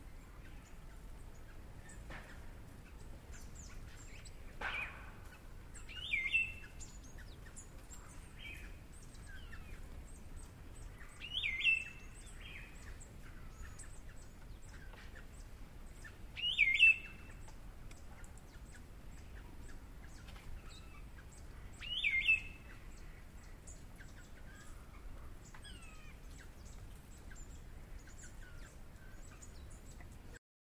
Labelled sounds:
Chestnut-crowned Laughingthrush (Trochalopteron erythrocephalum)